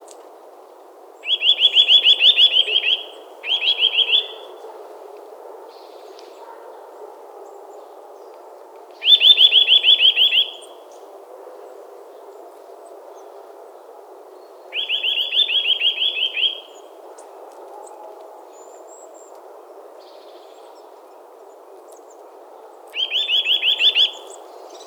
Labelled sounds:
Eurasian Nuthatch (Sitta europaea)
- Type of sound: song
- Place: Augsburg-Siebentischwald-near Siebenbrunn, Germany
- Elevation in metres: 490
- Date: 2013-01-02 09:30